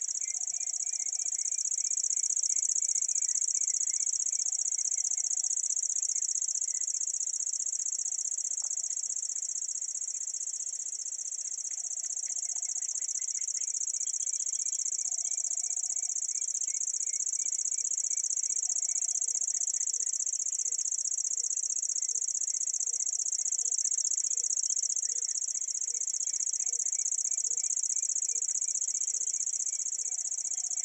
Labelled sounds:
Lanceolated Warbler (Locustella lanceolata)
- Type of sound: song